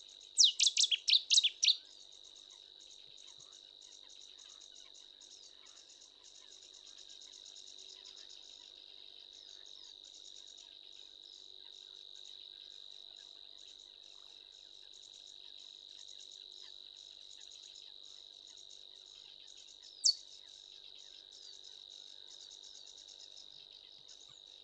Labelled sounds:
Cetti's Warbler (Cettia cetti)
- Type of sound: song